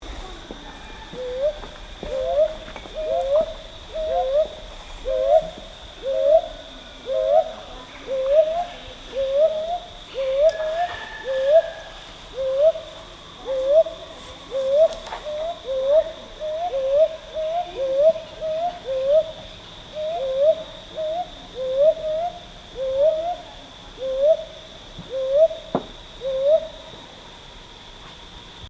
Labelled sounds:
Brown Hawk-Owl (Ninox scutulata)
- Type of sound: song
- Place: Nameri National Park, Assam, India
- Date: 2009-02-09